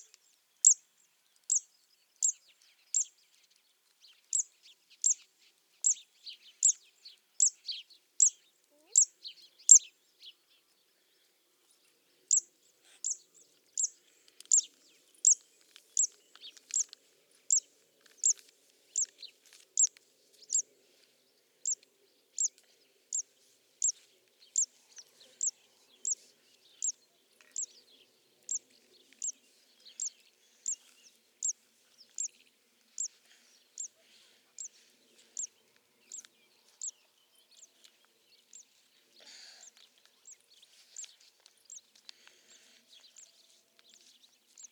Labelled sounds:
Zitting Cisticola (Cisticola juncidis)
- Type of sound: song